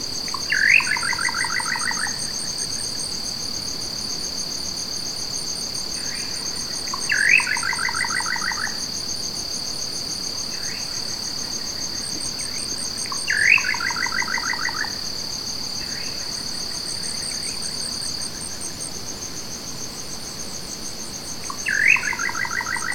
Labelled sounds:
Little Nightjar (Setopagis parvula)
- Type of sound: song